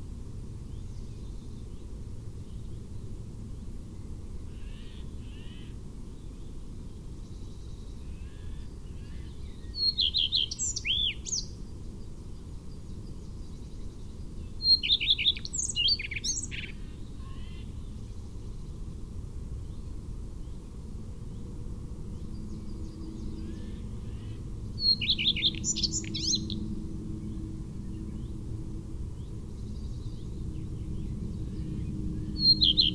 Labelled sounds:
Common Redstart (Phoenicurus phoenicurus)